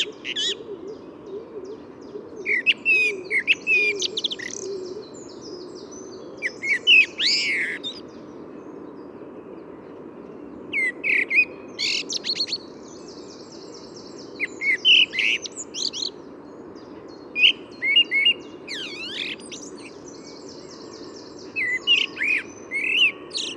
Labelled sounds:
Common Blackbird (Turdus merula)
- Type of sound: song